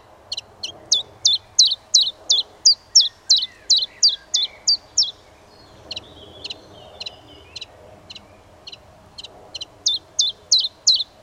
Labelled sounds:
Common Chiffchaff (Phylloscopus collybita)
- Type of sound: song